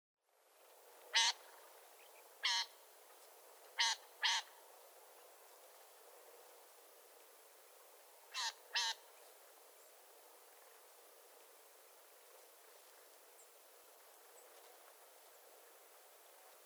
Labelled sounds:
Loggerhead Shrike (Lanius ludovicianus)
- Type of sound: song
- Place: Whitewater Draw WA, near McNeal, Cochise Co, Arizona, United States
- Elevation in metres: 1200
- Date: 2012-02-05 14:52